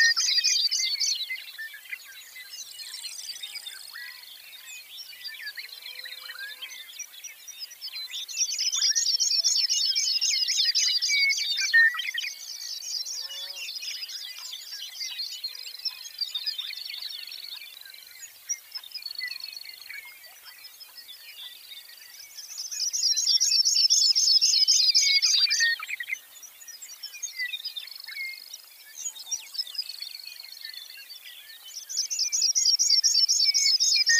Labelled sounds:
Sprague's Pipit (Anthus spragueii)
- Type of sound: flight song